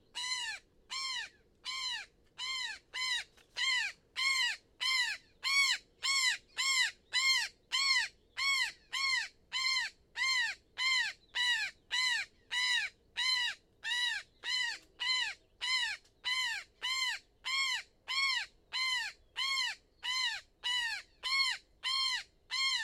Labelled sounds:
Brown Jay (Psilorhinus morio)
- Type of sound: call